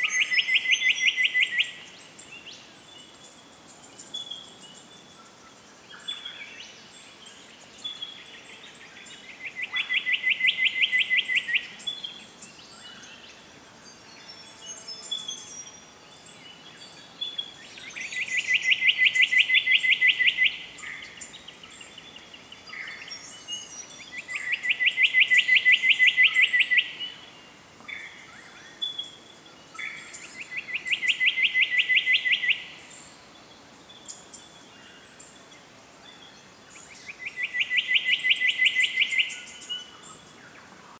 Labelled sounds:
White-throated Treecreeper (Cormobates leucophaea)
- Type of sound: song